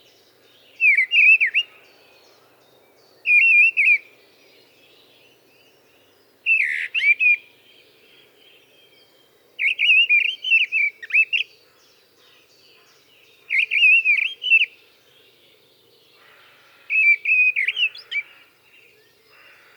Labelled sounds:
Mistle Thrush (Turdus viscivorus)
- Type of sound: song